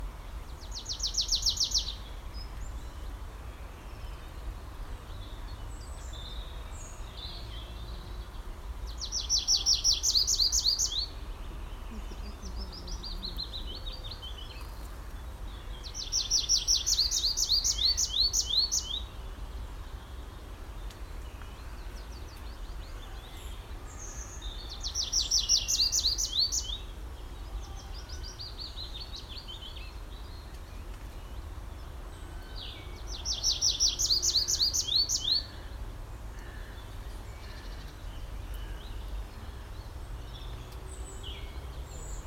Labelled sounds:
Tree Pipit (Anthus trivialis)
- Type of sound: song
- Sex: male
- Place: Mer de Sable (near Beloeil), Hainaut, Région Wallonne, Belgium
- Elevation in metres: 70
- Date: 2021-06-05 09:12
- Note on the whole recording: Recorded with iPhone 7